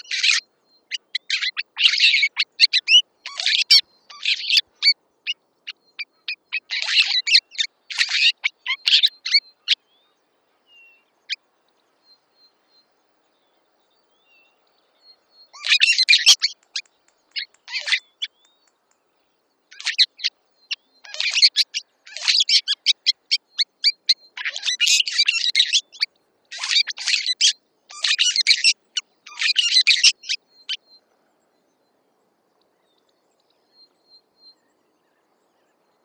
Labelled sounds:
Gurney's Sugarbird (Promerops gurneyi)
- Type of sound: song